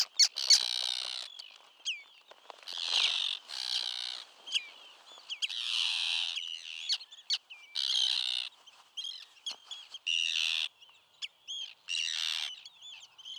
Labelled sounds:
Arctic Tern (Sterna paradisaea)
- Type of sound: alarm call, call, flight call
- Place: Rif, Iceland
- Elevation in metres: 10
- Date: 2018-07-17 18:00